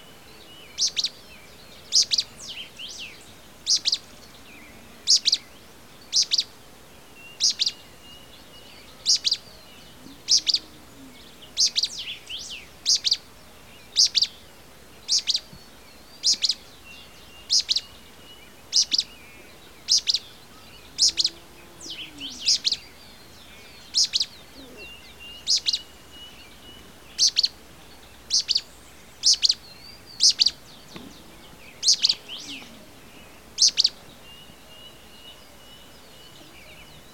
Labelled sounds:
Pale-breasted Spinetail (Synallaxis albescens)
- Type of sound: song